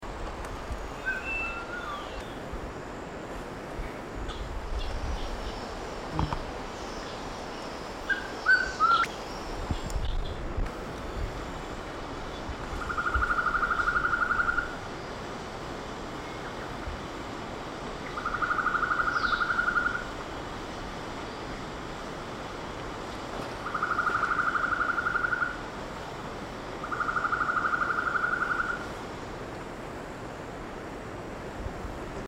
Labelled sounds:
Hooded Pitohui (Pitohui dichrous)
- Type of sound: song
- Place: Ok Tedi Mine low, Tabubil, Western Province, Papua New Guinea
- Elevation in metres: 840
- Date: 1996-08-07
- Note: First song natural, rest leader's tape. Reference: NG2: 54:30-55:40